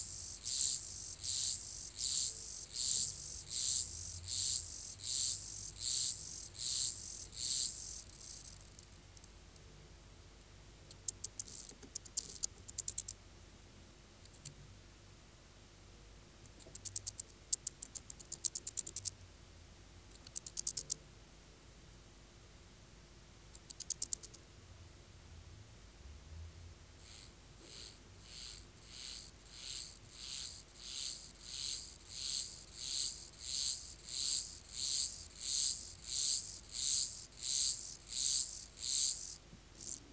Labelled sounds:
Mottled Grasshopper (Myrmeleotettix maculatus)